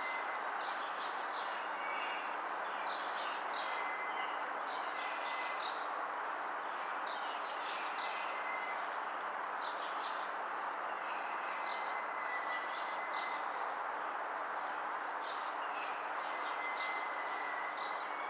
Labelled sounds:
Calliope Hummingbird (Selasphorus calliope)
- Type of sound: call